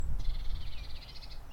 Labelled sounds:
Eurasian Blue Tit (Cyanistes caeruleus)
- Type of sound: call
- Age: adult
- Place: Kinloch, Isle of Rum, Scotland, United Kingdom
- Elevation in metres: 10
- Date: 2021-03-20 06:56